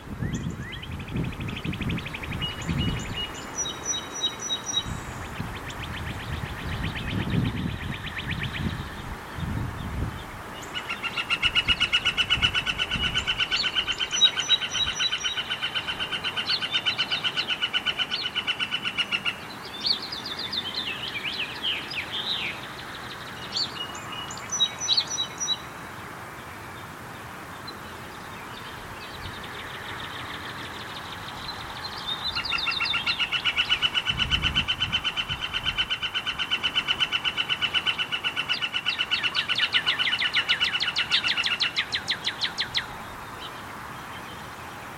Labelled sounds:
Northern Flicker (Colaptes auratus)
- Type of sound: song